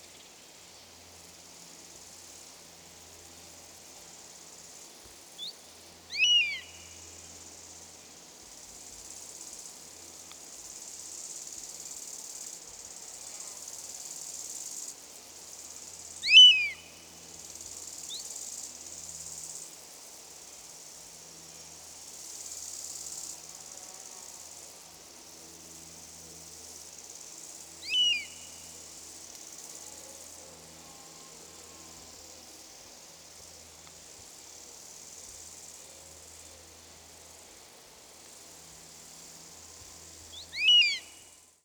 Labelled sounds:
European Honey Buzzard (Pernis apivorus)
- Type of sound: flight call